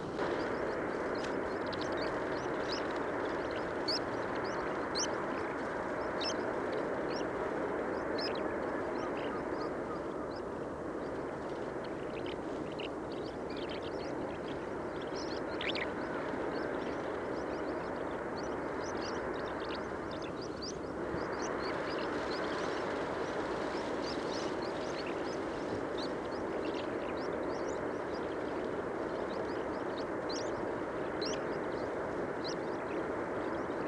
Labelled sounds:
Lapland Longspur (Calcarius lapponicus)
- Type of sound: flight call